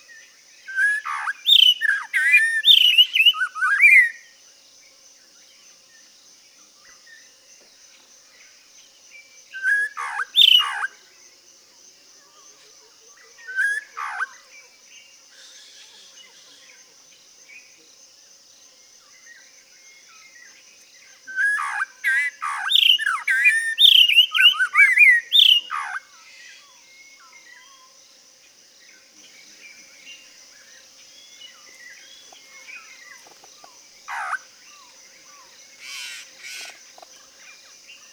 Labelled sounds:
Collared Palm Thrush (Cichladusa arquata)
- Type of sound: song